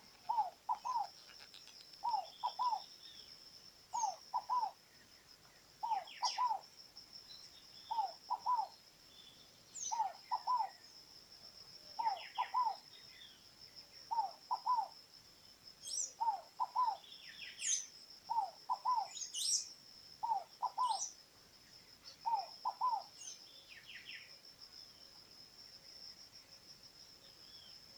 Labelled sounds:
Scaled Dove (Columbina squammata)
- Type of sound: song
- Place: Puerto Lleras, Meta, Colombia
- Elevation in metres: 240
- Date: 2016-10-22 07:43